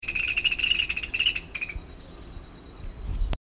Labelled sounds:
Russet-crowned Crake (Rufirallus viridis)
- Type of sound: call
- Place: Iporá, State of Goiás, Brazil
- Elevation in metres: 600
- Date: 2015-05-13 07:17
- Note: In the edge of gallery forest at Nascente Grota Seca municipal park